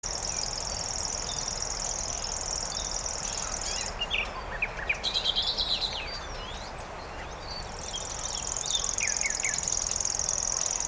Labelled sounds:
Common Grasshopper Warbler (Locustella naevia)
- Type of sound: song
- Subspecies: straminea
- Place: Temirlan, Ordabasy District, South Kazakhstan, Kazakhstan
- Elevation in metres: 280
- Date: 2014-05-15 05:30